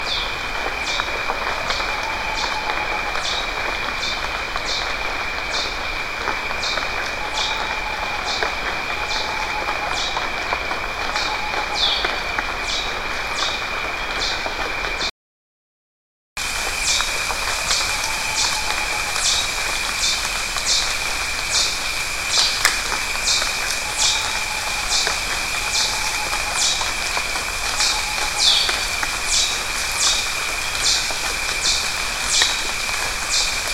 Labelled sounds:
White-throated Screech Owl (Megascops albogularis)
- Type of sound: song
- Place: El Morro road, Merida 2000 -, Venezuela
- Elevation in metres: 2400
- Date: 2000-07-29 06:00